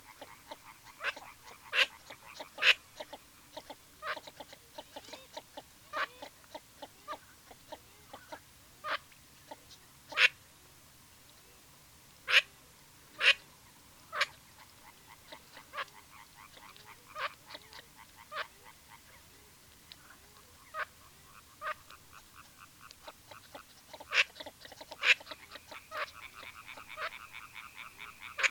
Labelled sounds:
Northern Shoveler (Spatula clypeata)
- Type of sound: song
- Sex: female, male
- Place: Le Plessis-Lastelle, Manche, Normandie, France
- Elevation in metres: 0
- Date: 2018-04-26 22:41